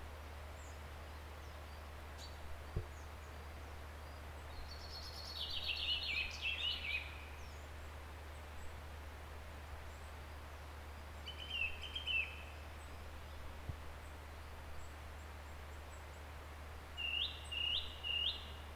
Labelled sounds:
Song Thrush (Turdus philomelos)
- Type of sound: subsong